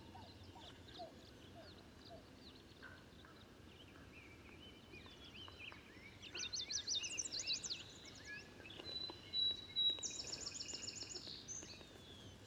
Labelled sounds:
Pied-billed Grebe (Podilymbus podiceps)